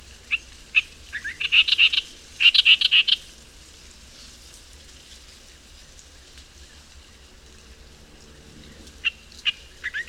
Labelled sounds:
Clamorous Reed Warbler (Acrocephalus stentoreus)
- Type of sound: song
- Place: Emek Hulah, Tzfat, North District, Israel
- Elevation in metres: 60
- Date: 2019-03-26 09:30